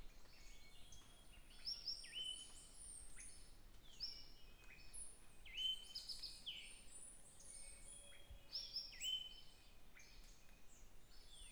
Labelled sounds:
Orange-bellied Euphonia (Euphonia xanthogaster)
- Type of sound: dawn song
- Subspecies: chocoensis
- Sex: male
- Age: adult
- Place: Reserva Intillacta, Ecuador
- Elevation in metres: 1800
- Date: 2016-11-19 06:00
- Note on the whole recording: At dawn in cloud forest border. Subspecies assigned by distribution